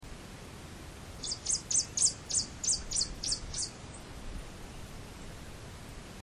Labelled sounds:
Blue-and-yellow Tanager (Rauenia bonariensis)
- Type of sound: song
- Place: PARNA da Lagoa do Peixe, Tavares, Rio Grande do Sul, Brazil
- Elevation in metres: 0
- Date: 2011-09-21 08:00